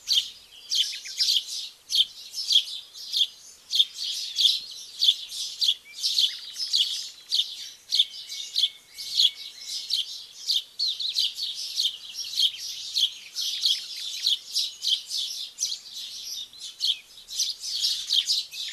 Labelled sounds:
House Sparrow (Passer domesticus)